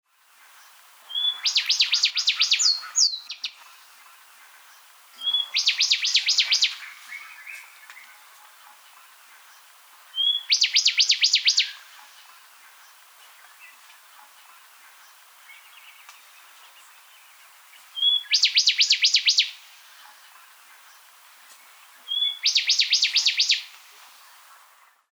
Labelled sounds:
Cinnamon Bracken Warbler (Bradypterus cinnamomeus)
- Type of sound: song
- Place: Mgahinga National Park, Kisoro, Uganda
- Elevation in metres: 2400
- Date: 2015-02-24 06:25